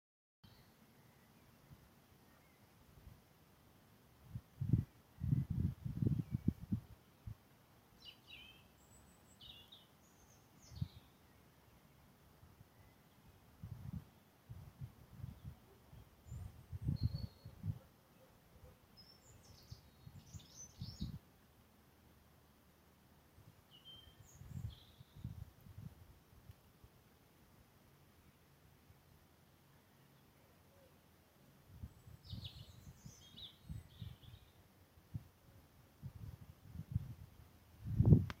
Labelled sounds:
European Robin (Erithacus rubecula)
- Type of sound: song
- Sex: male
- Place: Castel Focognano (Montanina), Provincia di Arezzo, Toscana, Italy
- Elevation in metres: 320
- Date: 2021-03-17 14:30